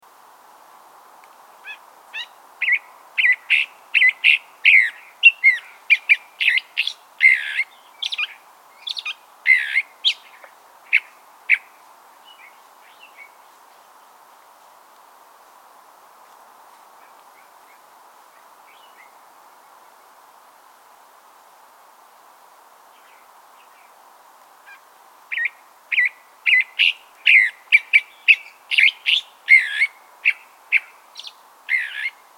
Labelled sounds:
California Thrasher (Toxostoma redivivum)
- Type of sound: song
- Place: United States Fremont Older Open Space Preserve, Santa Clara, California, United States
- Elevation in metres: 240
- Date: 2012-09-15 10:43